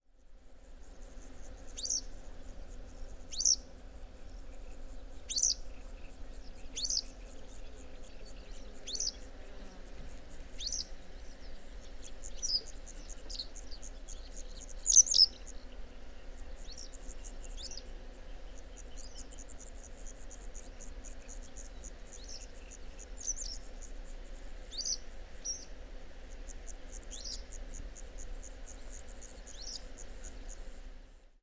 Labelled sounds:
Western Yellow Wagtail (Motacilla flava)
- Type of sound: flight call
- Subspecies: feldegg
- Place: Kalimok, Bulgaria
- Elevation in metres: 10
- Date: 2017-07-04 15:30